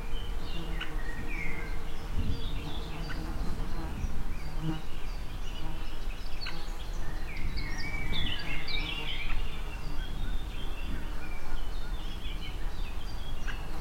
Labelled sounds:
White-backed Woodpecker (Dendrocopos leucotos)
- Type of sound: call